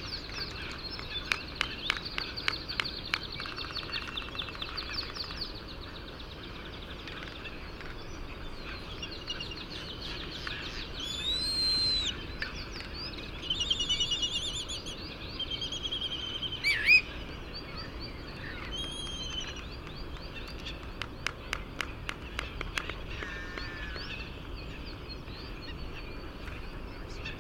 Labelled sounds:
Bristle-thighed Curlew (Numenius tahitiensis)
- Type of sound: call